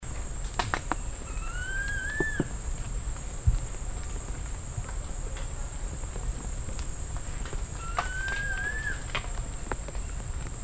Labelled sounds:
Rufous-tailed Flatbill (Ramphotrigon ruficauda)
- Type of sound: call
- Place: Colombia Puerto Lopez, Rio Humea (meta), Colombia
- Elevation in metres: 100
- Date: 2010-10-11 07:49